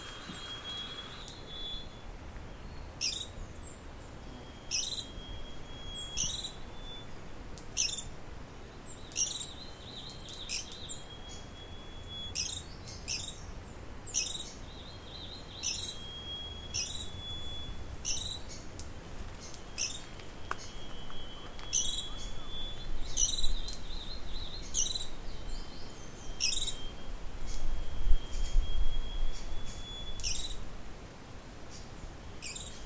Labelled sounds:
Serra do Mar Tyrannulet (Phylloscartes difficilis)
- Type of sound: song
- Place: Serra dos Órgãos National Park - RJ, Brazil
- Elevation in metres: 1800
- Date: 2017-01-18 09:15
- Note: Trilha da Pedra do Sino